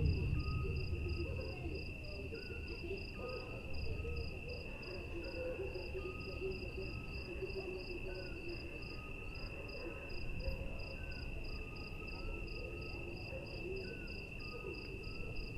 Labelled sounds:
Eurasian Scops Owl (Otus scops)
- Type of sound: song